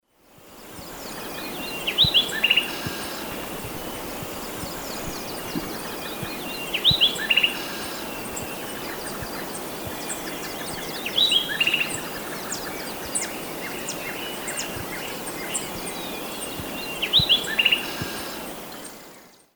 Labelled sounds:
Bar-winged Wood Wren (Henicorhina leucoptera)
- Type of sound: song
- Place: Zamora-Chinchipe: Mirador, Cordillera del Condor, Ecuador
- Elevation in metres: 1300